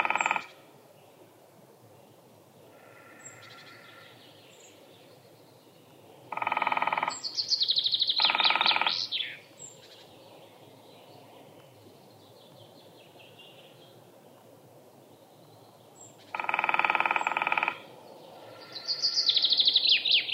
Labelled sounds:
Lesser Spotted Woodpecker (Dryobates minor)
- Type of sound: drumming